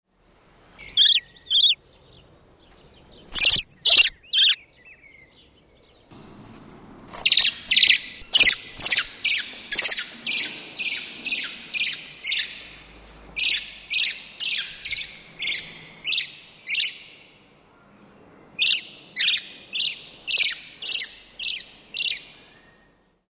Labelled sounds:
Common Blackbird (Turdus merula)
- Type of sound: alarm call
- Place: Palazzolo sull'Oglio, Provincia di Brescia, Lombardia, Italy
- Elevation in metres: 180
- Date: 2017-05-28 12:15